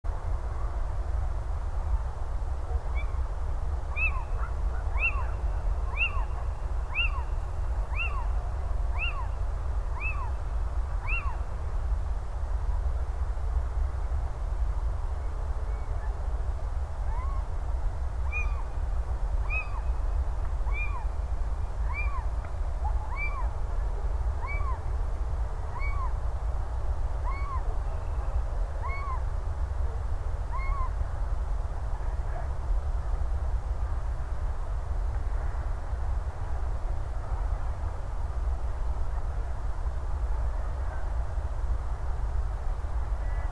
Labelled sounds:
Little Owl (Athene noctua)
- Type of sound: call
- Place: espartinas, sevilla, andalucía, Spain
- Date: 2017-03-14